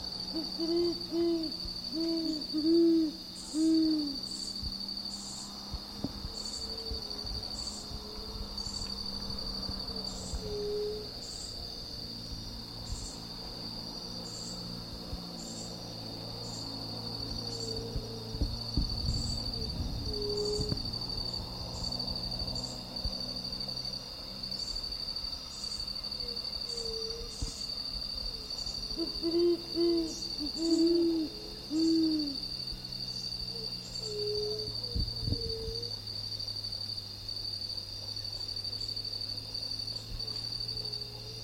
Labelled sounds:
Great Horned Owl (Bubo virginianus)
- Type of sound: duet
- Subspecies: nacurutu
- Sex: female, male
- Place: Rio Claro, Rio Claro, São Paulo, Brazil
- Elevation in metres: 600
- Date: 2015-08-18 17:00